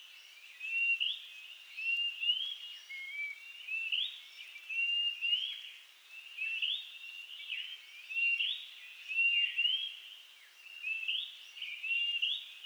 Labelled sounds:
Greater Pewee (Contopus pertinax)
- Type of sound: dawn song